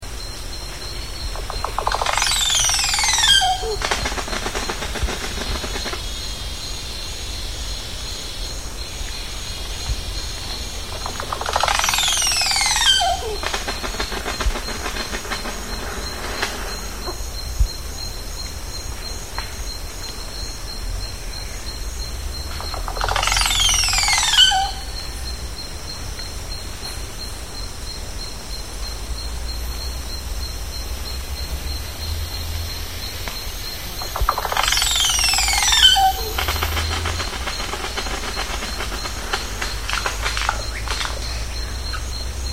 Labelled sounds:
Crested Oropendola (Psarocolius decumanus)
- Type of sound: song
- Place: Hotel El Puente, Villa Tunari, Cochabamba, Bolivia
- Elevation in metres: 350
- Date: 1994-03-19 9:00